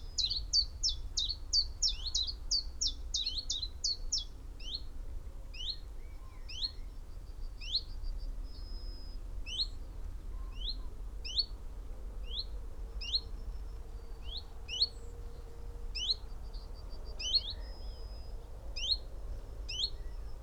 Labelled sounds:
Common Chiffchaff (Phylloscopus collybita)